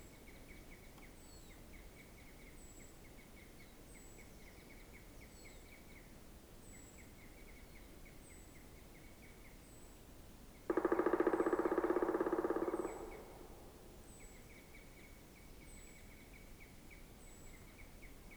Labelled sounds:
Black Woodpecker (Dryocopus martius)